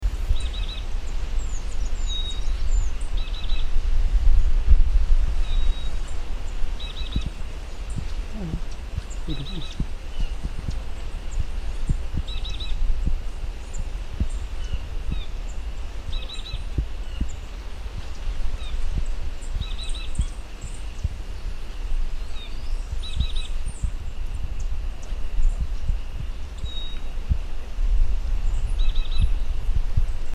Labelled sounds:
Chestnut-breasted Chlorophonia (Chlorophonia pyrrhophrys)
- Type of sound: song?
- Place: La Florida, Amazonas, Peru
- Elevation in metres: 3300
- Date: 2006-09-22 08:00
- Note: Id by Dan Lane. The high beeuw is also pyrrhophrys, bird seen